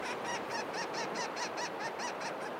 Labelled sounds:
Eleonora's Falcon (Falco eleonorae)
- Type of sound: flight call
- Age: juvenile
- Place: Capo Sandalo (near La Caletta), Provincia del Sud Sardegna, Sardegna, Italy
- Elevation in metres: 60
- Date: 2021-10-02 12:00
- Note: Call in flight of a juv near the colony. Sound of the sea in background. +6dB